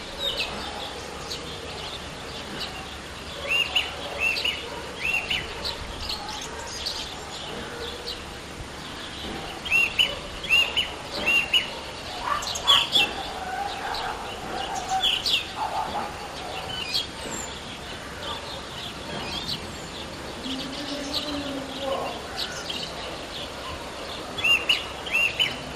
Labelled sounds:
Song Thrush (Turdus philomelos)
- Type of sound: song